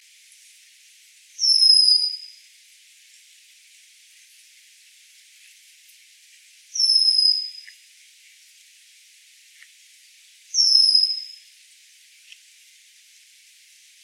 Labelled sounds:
Malayan Whistling Thrush (Myophonus robinsoni)
- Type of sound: call
- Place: Fraser's Hill, Pahang, Malaysia
- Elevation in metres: 1200
- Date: 2013-12-24 12:00